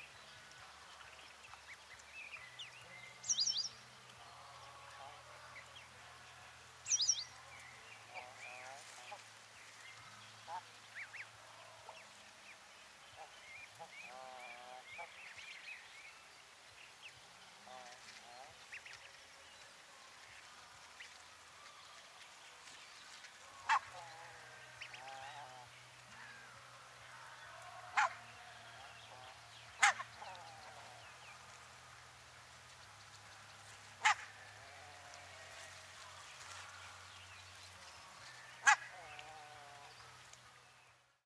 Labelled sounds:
Barnacle Goose (Branta leucopsis)